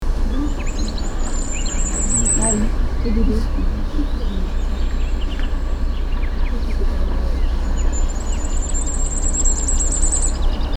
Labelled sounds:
Common Firecrest (Regulus ignicapilla)
- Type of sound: song
- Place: Saint-Bauzille-de-Putois, Hérault, Languedoc-Roussillon Midi-Pyrénées, France
- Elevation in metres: 260
- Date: 2016-05-10 15:00
- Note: Recorded with Tascam DR05 and amplified parabole Wildtronics, mono model Normaliszed with Audacity Habitat : bushes and trees